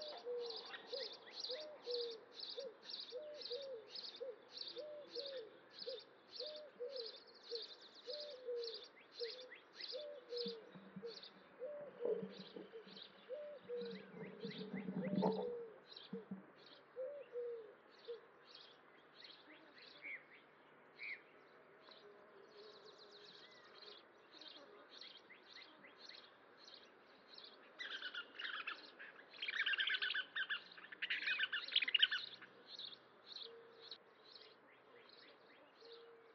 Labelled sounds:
Eurasian Collared Dove (Streptopelia decaocto)